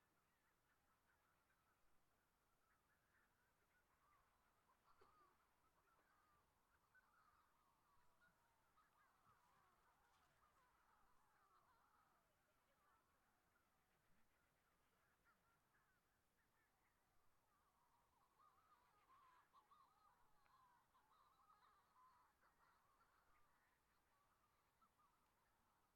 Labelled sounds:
Manx Shearwater (Puffinus puffinus)